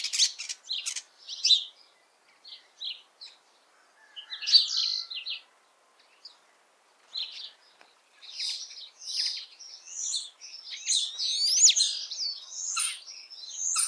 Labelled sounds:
Common Starling (Sturnus vulgaris)